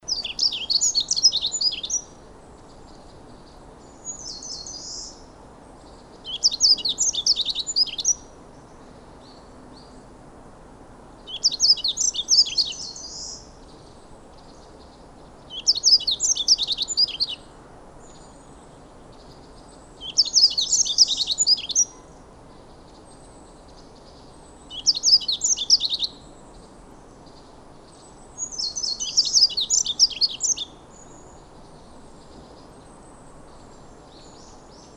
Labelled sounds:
Yellow-throated Bunting (Emberiza elegans)
- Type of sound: song
- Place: Wolpyeong-dong area, West Daejeon, South Korea
- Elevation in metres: 80
- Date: 2014-04-23 10:00